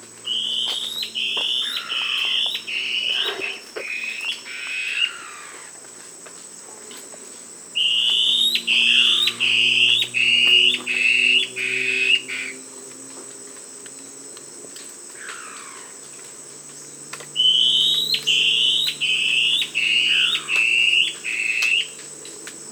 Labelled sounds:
White-throated Antbird (Oneillornis salvini)
- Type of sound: song
- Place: Humaitá, Amazonas, Brazil
- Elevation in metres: 60
- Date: 2023-09-28 08:00